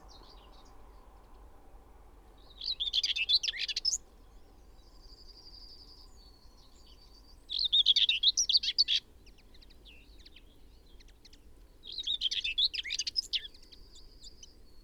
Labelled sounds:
Common Whitethroat (Curruca communis)
- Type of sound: song
- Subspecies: communis
- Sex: male
- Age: adult
- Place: Ryedale District (near Helperthorpe), North Yorkshire, England, United Kingdom
- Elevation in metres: 80
- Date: 2022-05-26 06:22
- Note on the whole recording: Whitethroat song ... not edited ... background noise ... two males at the edge of their territories